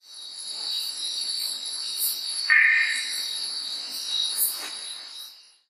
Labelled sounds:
Pelobatrachus nasutus
- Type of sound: advertisement call
- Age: adult
- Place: Bukit Timah Nature Reserve, Singapore
- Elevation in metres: 50